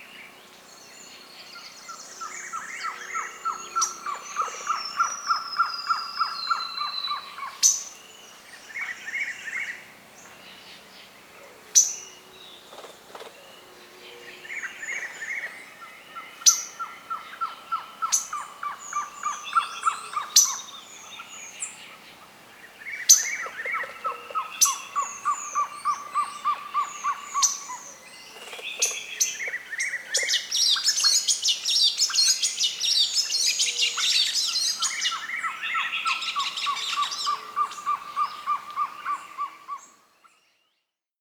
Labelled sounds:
Magpie Tanager (Cissopis leverianus)